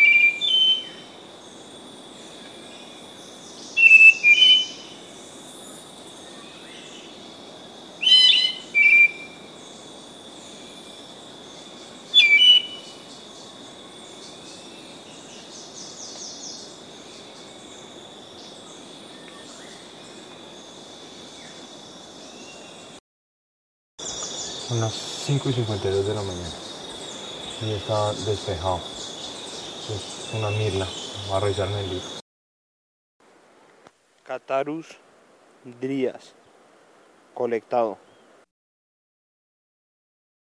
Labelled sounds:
Speckled Nightingale-Thrush (Catharus maculatus)